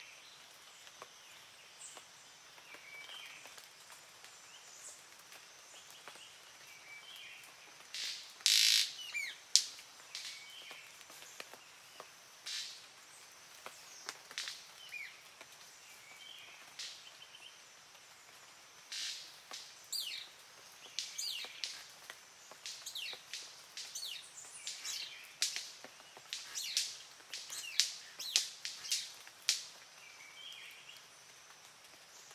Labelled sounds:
Golden-collared Manakin (Manacus vitellinus)
- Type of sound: song